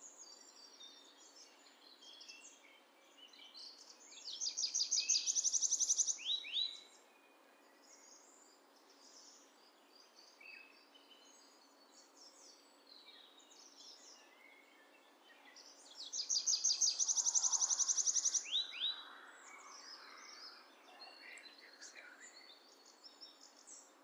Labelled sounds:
Tree Pipit (Anthus trivialis)
- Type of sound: song